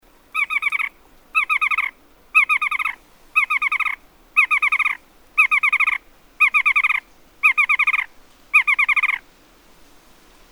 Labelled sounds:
Unicolored Tapaculo (Scytalopus unicolor)
- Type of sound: song
- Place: Abra El Gavilan, Cajamarca, Peru
- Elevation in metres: 3000
- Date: 2011-10-21 15:00
- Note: natural vocalization; first part of the song missed